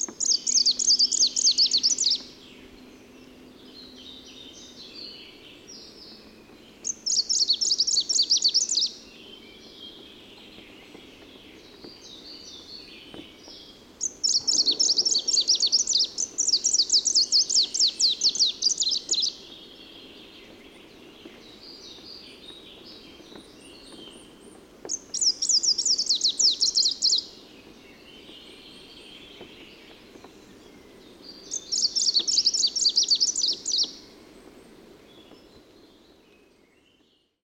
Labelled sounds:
Greenish Warbler (Phylloscopus trochiloides)
- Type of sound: song